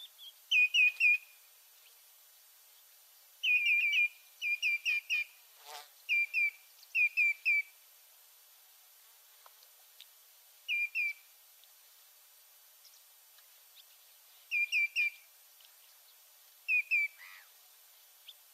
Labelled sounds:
Common Greenshank (Tringa nebularia)
- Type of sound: call